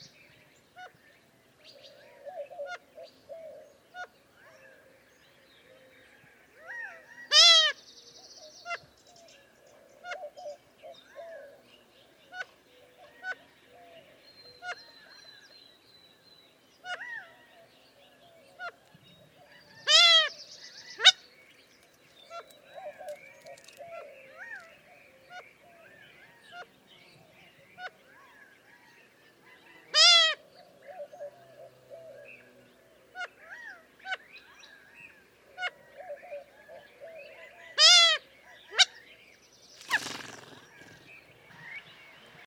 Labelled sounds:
Gambel's Quail (Callipepla gambelii)
- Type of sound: call